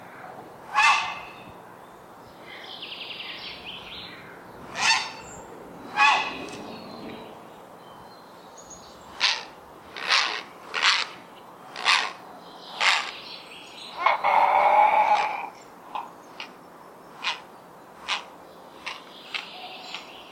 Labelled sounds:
Grey Heron (Ardea cinerea)
- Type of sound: call
- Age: adult
- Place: Monza, Provincia di Monza e della Brianza, Lombardia, Italy
- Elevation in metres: 103
- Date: 2020-03-07 08:30
- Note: Background noise filtered. Heronry: 6 nests. Two individuals. 1" Heron A, 5" Heron B, 6" Heron A, from 9" Heron B The birds were at their nest. Habitat: urban park. Nest on the top a a tree. from 2" till 4" Chaffinch